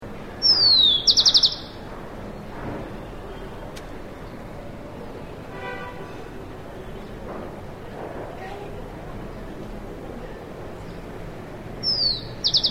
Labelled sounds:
Rufous-collared Sparrow (Zonotrichia capensis)
- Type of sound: song
- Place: La Paz City, La Paz, Bolivia
- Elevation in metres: 3800
- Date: 1993-11-16
- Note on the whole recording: Residencial Rosario